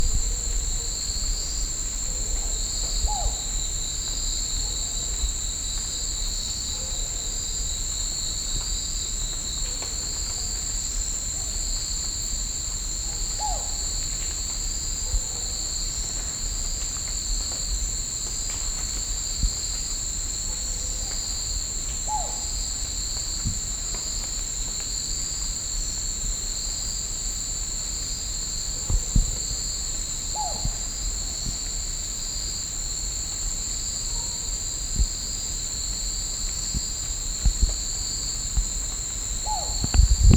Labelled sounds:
Collared Scops Owl (Otus lettia)
- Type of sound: song
- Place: Xinhua District, Tainan City, Taiwan
- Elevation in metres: 40
- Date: 2023-08-13 00:24